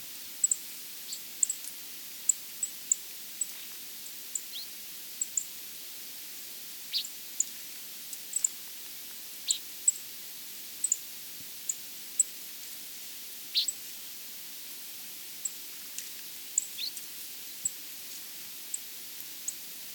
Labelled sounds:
Japanese Reed Bunting (Emberiza yessoensis)
- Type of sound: call
- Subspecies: continentalis
- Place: 大宁水库及其东部永定河废弃河道, Beijing, China
- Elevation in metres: 60
- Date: 2022-11-13 11:14
- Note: two to three individuals calling in reeds